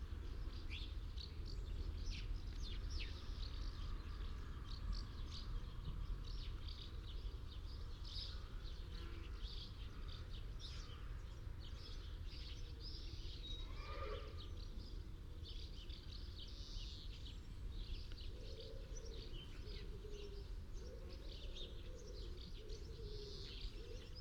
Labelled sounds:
Common House Martin (Delichon urbicum)